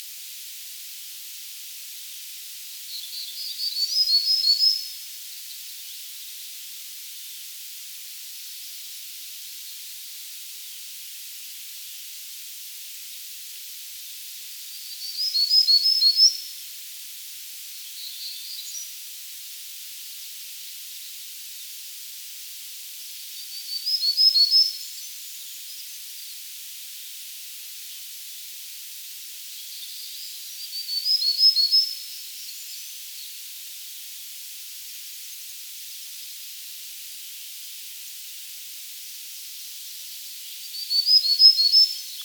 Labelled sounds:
Hermit Warbler (Setophaga occidentalis)
- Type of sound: drumming, song
- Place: Surveyor Campground, Klamath Falls, Klamath County, Oregon, United States
- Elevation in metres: 1600
- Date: 2021-06-03 09:09